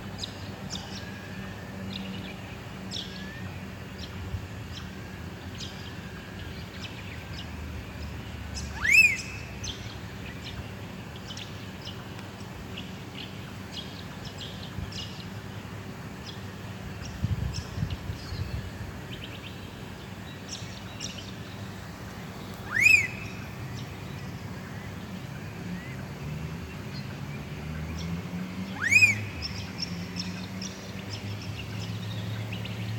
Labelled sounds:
Blue-faced Honeyeater (Entomyzon cyanotis)
- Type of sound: call